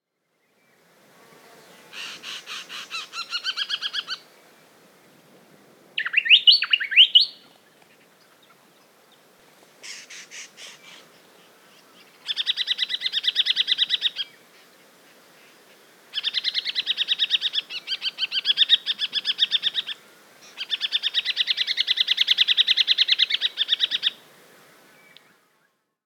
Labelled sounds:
White-plumed Honeyeater (Ptilotula penicillata)
- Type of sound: call, song
- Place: Tibooburra, New South Wales, Australia
- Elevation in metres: 180
- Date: 2016-09-06 07:30